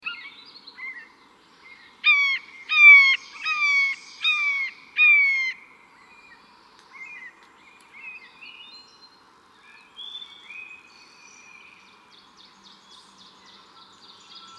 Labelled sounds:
Red-shouldered Hawk (Buteo lineatus)
- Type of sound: call
- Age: adult
- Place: Hollis, Hillsborough County, New Hampshire, United States
- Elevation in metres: 90
- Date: 2020-06-04 10:30